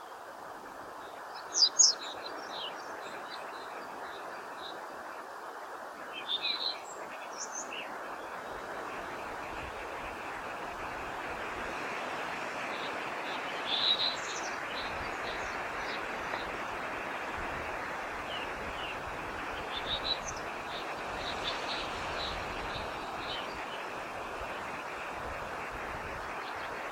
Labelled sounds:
Semicollared Flycatcher (Ficedula semitorquata)
- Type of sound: song